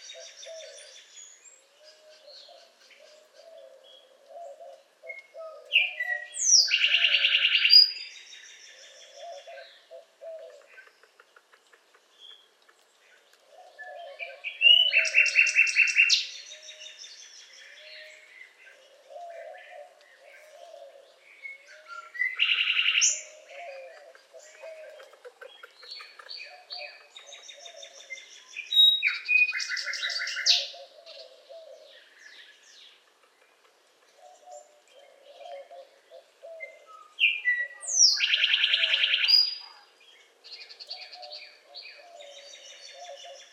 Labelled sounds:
Sinaloa Wren (Thryophilus sinaloa)